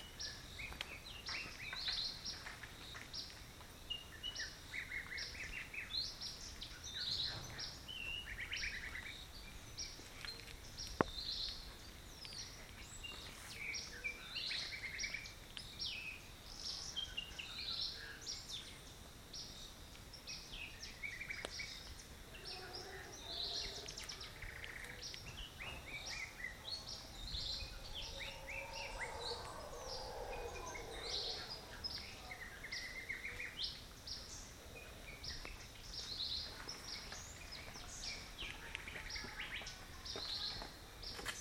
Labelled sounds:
Banded Wren (Thryophilus pleurostictus)
- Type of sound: song
- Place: Apoyo Resort, Catarina, Departamento de Masaya, Nicaragua
- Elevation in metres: 140
- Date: 2017-09-25 06:00